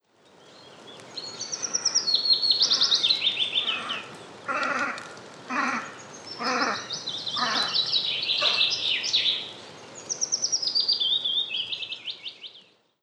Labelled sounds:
Velvet Scoter (Melanitta fusca)
- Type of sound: flight call
- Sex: female
- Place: Holmögadd, Västerbottens län, Sweden
- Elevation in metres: 0
- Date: 2022-05-26 04:00